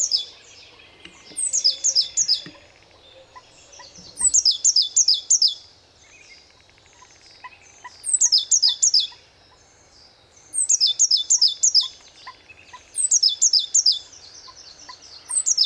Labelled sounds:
African Blue Tit (Cyanistes teneriffae)
- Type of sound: song